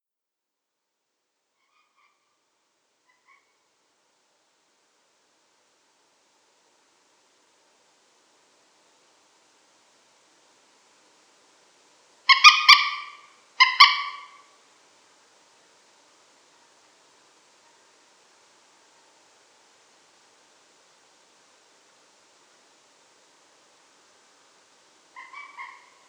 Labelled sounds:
Common Moorhen (Gallinula chloropus)
- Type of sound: flight call, nocturnal flight call
- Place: Arnhem, Arnhem, Gelderland, Netherlands
- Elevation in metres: 10
- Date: 2019-03-22 02:52